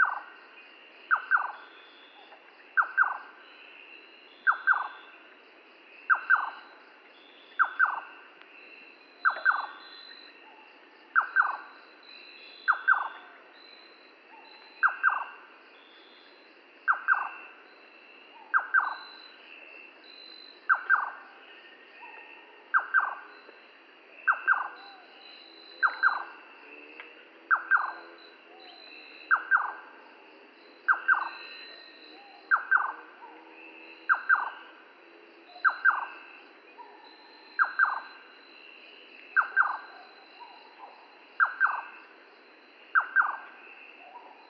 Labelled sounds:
Philippine Nightjar (Caprimulgus manillensis)
- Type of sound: song